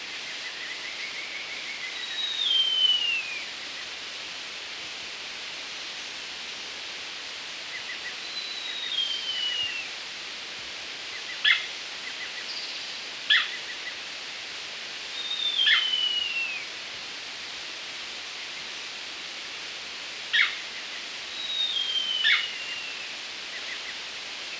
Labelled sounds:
Sharpbill (Oxyruncus cristatus)
- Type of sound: song
- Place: Rio Cristina, Sertão de Barra do Una, São Sebastião, São Paulo, Brazil
- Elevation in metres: 30
- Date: 2000-05-01 09:20
- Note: DCB 313-3